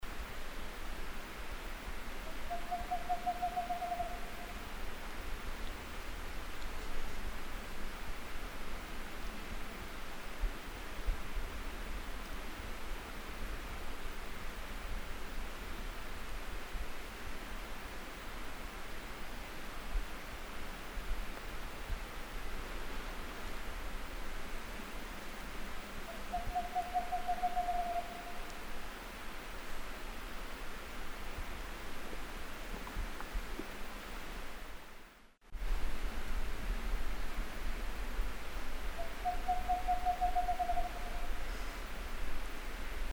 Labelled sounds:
Western Screech Owl (Megascops kennicottii)
- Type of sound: song
- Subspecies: kennicottii
- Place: Southern Vancouver Island, British Columbia, Canada
- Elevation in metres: -40
- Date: 2015-04-09 21:00
- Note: Plotted location is intentionally inaccurate